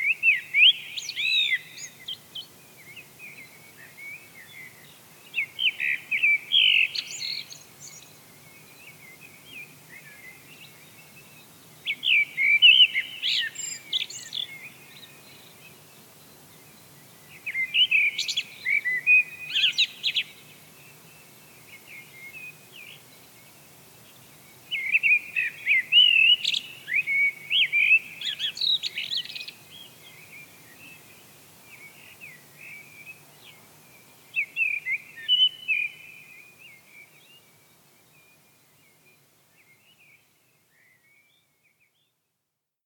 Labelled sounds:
Common Blackbird (Turdus merula)
- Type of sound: song